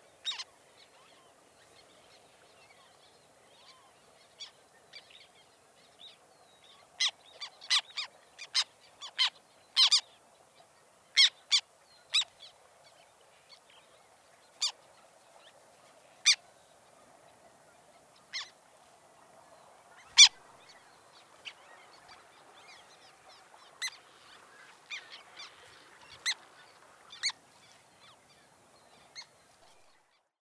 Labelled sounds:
Black Tern (Chlidonias niger)